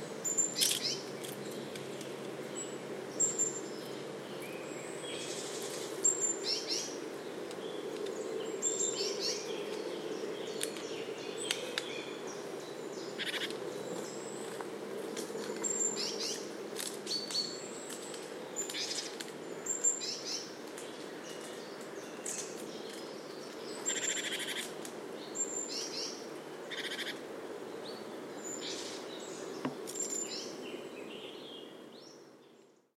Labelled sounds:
Great Tit (Parus major)